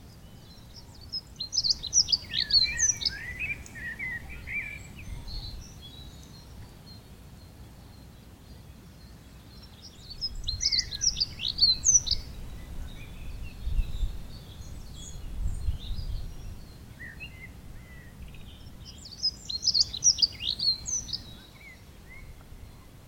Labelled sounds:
Dunnock (Prunella modularis)
- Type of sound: song
- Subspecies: modularis
- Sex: male
- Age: adult
- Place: Gmina Leszno (near Zaborówek), Powiat warszawski zachodni, Mazowieckie, Poland
- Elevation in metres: 90
- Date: 2021-04-09 09:00